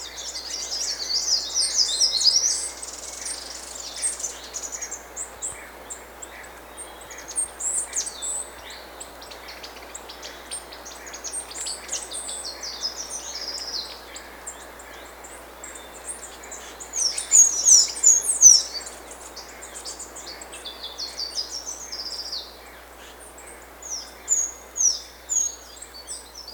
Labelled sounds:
Golden-fronted Whitestart (Myioborus ornatus)
- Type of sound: song